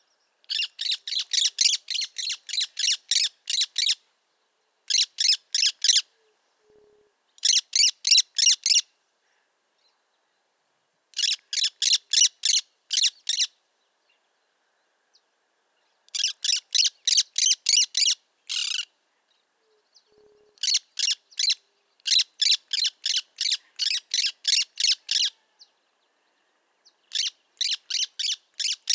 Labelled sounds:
Cliff Parakeet (Myiopsitta luchsi)
- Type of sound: call